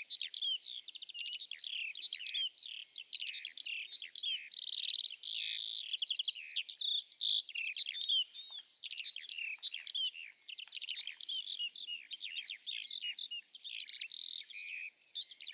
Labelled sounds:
Eurasian Skylark (Alauda arvensis)
- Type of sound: song